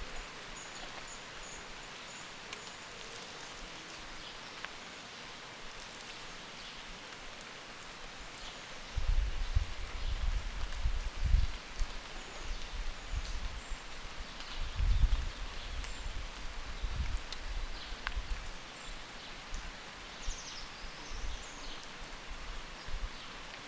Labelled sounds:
Short-toed Treecreeper (Certhia brachydactyla)
- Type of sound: song